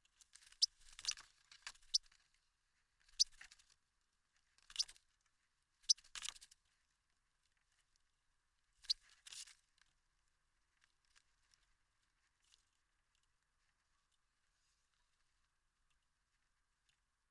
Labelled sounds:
Audubon's Warbler (Setophaga auduboni)
- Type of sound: call